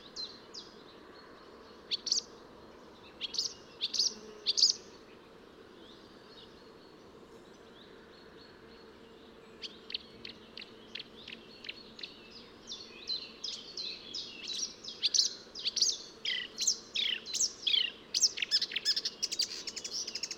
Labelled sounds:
Marsh Warbler (Acrocephalus palustris)
- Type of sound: song